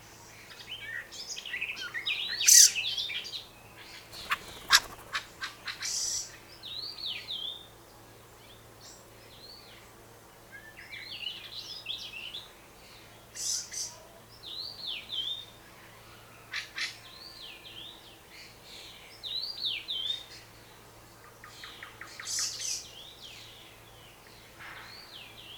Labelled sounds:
Fieldfare (Turdus pilaris)
- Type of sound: call